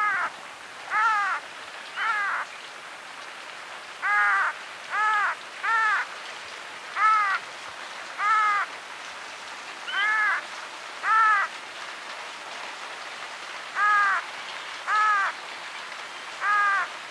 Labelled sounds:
Variable Antshrike (Thamnophilus caerulescens)